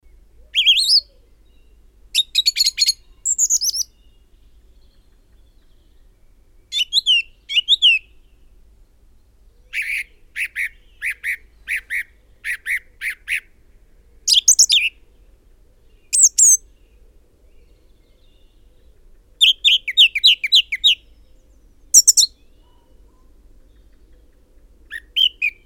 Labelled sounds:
Song Thrush (Turdus philomelos)
- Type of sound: song
- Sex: male
- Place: Ryedale District (near Helperthorpe), North Yorkshire, England, United Kingdom
- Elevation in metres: 80
- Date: 2013-03-14 06:00
- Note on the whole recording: Song thrush singing ... parabolic on tripod ... not filtered ... traffic noise